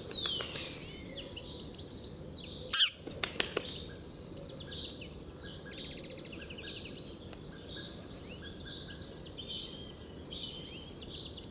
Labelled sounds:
House Sparrow (Passer domesticus)